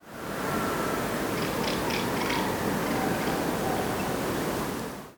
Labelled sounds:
Common House Martin (Delichon urbicum)
- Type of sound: call
- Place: Luz de Tavira (near Luz (Luz de Tavira)), Tavira, Faro, Portugal
- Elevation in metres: 40
- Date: 2023-02-04 03:29